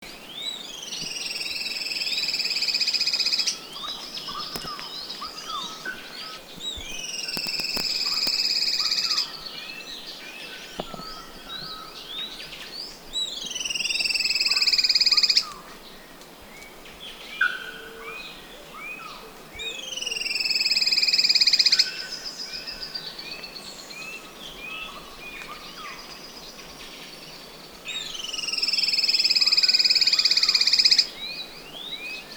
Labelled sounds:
White-throated Spadebill (Platyrinchus mystaceus)
- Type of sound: song
- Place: São Miguel Arcanjo, São Paulo, Brazil
- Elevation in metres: 800
- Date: 2014-10-19 07:00
- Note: FCF01342 - Fonoteca Casa da Floresta